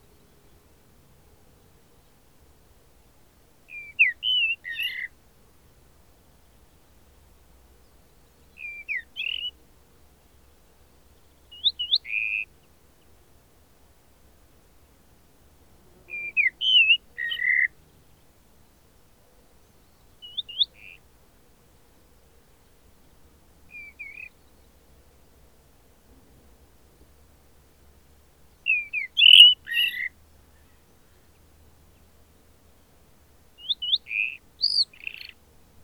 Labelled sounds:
Common Rock Thrush (Monticola saxatilis)
- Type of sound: song